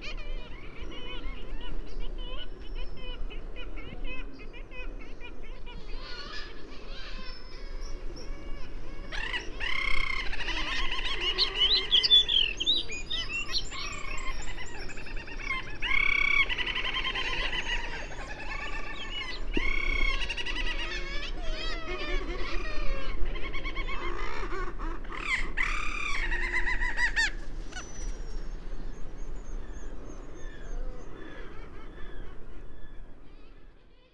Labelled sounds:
Little Auk (Alle alle)